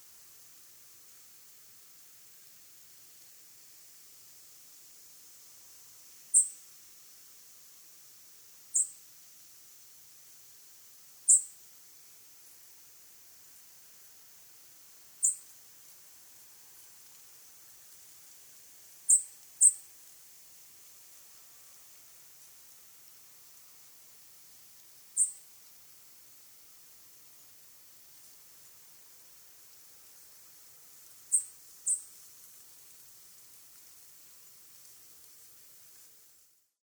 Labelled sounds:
Black-and-white Warbler (Mniotilta varia)
- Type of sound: call